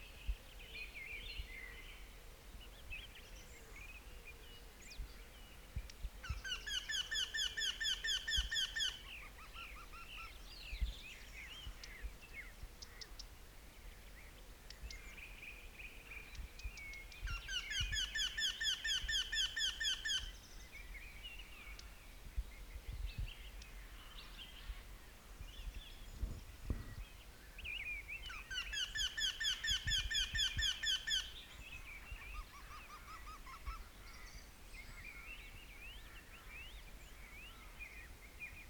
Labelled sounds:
Eurasian Wryneck (Jynx torquilla)